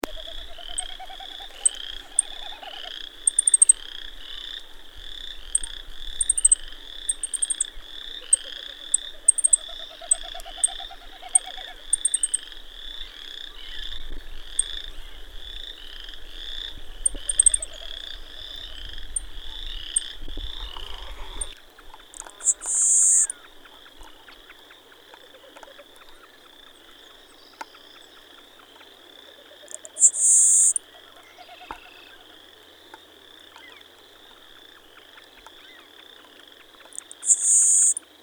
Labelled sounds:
LeConte's Sparrow (Ammospiza leconteii)
- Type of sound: song, calls
- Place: North end Yellow Quill Rd (south of Greenwater), SK, Canada
- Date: 2013-05-18 13:50